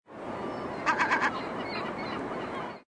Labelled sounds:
Yellow-legged Gull (Larus michahellis)
- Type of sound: song
- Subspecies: atlantis
- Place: Montaña Clara, Lanzarote, Las Palmas, Canary Islands, Spain
- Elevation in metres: 200
- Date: 2020-01-22 07:00